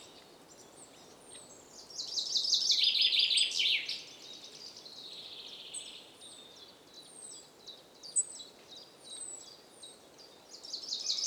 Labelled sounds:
Common Chaffinch (Fringilla coelebs)
- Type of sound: song